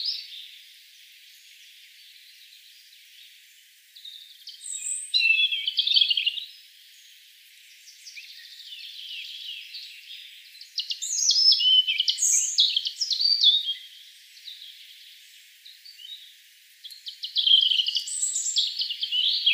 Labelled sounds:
European Robin (Erithacus rubecula)
- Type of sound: song